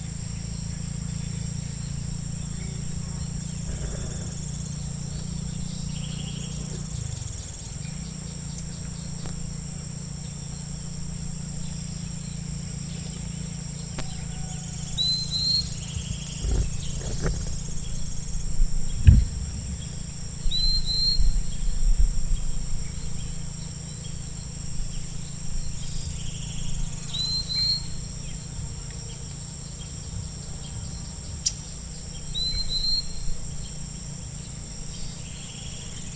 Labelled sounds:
Trinidad Euphonia (Euphonia trinitatis)
- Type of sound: song